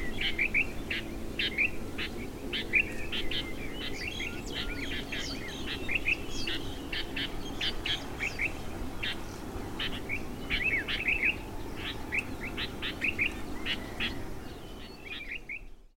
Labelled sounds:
Sooty-headed Bulbul (Pycnonotus aurigaster)
- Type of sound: call